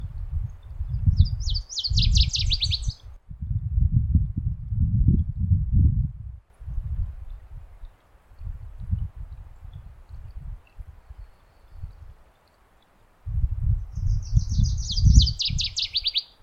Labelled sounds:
Northern Waterthrush (Parkesia noveboracensis)
- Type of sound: song
- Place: 1 mile south of Gold Mint Trailhead, Matanuska-Susitna, Alaska, United States
- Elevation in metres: 440
- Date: 2017-05-25 07:30